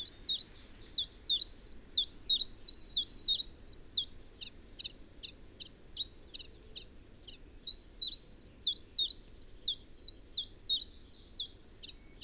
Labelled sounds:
Common Chiffchaff (Phylloscopus collybita)
- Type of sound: song